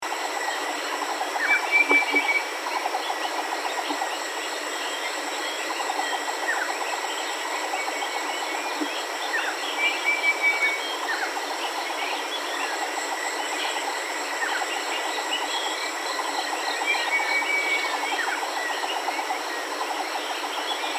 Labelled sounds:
Rufous-capped Babbler (Cyanoderma ruficeps)
- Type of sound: song
- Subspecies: davidi
- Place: Sanjiang, Qiyunshan, Chongyi County, Ganzhou, Jiangxi, China
- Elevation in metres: 650
- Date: 2014-07-22 07:30